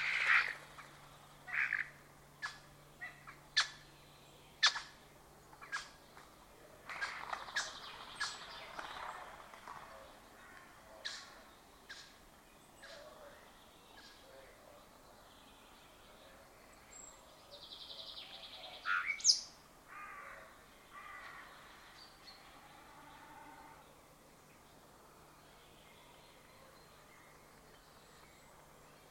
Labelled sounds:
Common Starling (Sturnus vulgaris)
- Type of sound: song